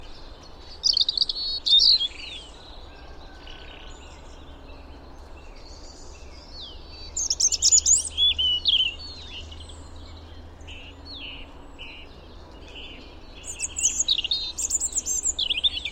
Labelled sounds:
European Robin (Erithacus rubecula)
- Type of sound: song
- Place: Les Arcades, Nort-sur-Erdre, Loire-Atlantique, Pays de la Loire, France
- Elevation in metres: 20
- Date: 2016-01-08 09:00